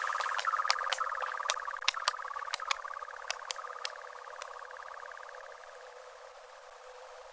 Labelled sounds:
European Nightjar (Caprimulgus europaeus)
- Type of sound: wing clapping
- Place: Overberg, Utrechtse Heuvelrug, Utrecht, Netherlands
- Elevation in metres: 10
- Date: 2019-06-26 22:39